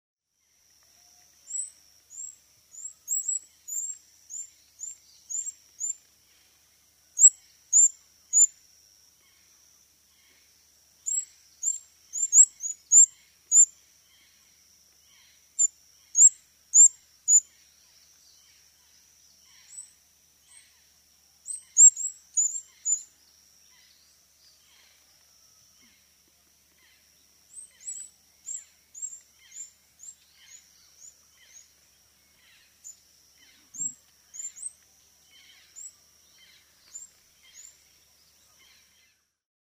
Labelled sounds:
Golden-spangled Piculet (Picumnus exilis)
- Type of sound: song
- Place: Sabanitas, Inirida, Guainia, Colombia
- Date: 2021-11-23 05:45